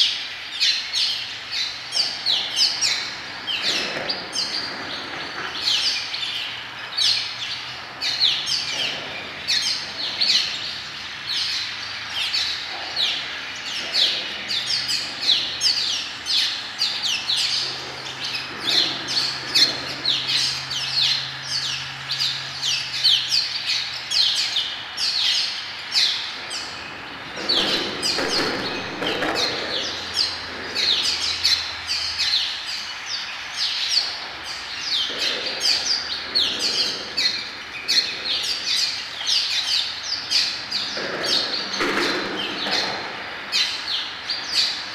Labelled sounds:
Cave Swallow (Petrochelidon fulva)